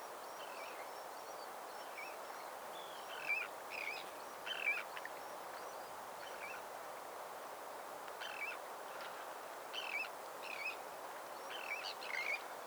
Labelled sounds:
Sandwich Tern (Thalasseus sandvicensis)
- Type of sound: flight call